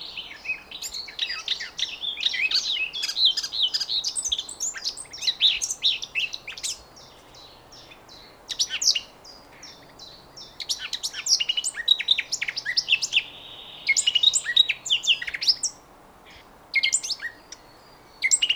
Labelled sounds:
Eurasian Blackcap (Sylvia atricapilla)
- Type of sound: subsong